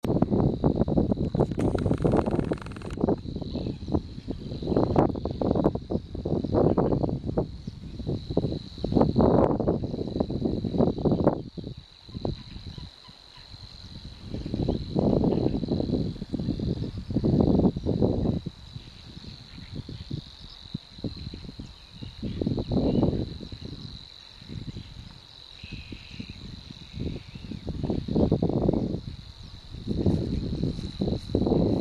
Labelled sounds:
Savi's Warbler (Locustella luscinioides)
- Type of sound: song
- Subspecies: luscinioides
- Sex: male
- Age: adult
- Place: Toky, Pidvolochys'kyi district, Ternopil's'ka oblast, Ukraine
- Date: 2021-05-02 19:21